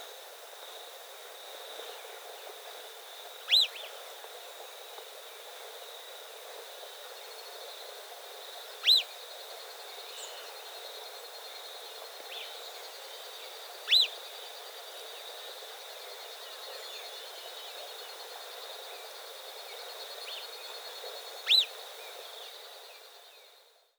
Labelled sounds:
Sierran Elaenia (Elaenia pallatangae)
- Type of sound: call